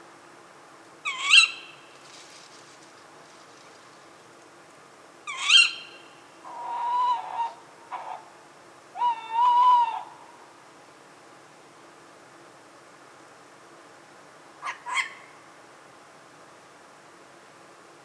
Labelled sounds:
Tawny Owl (Strix aluco)